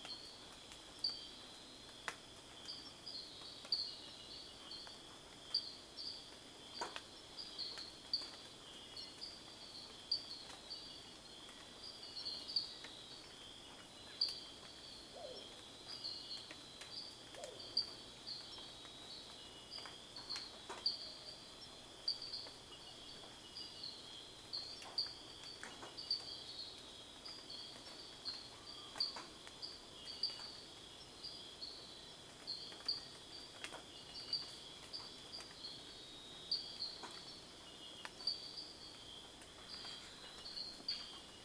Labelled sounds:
Mottled Owl (Strix virgata)
- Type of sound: call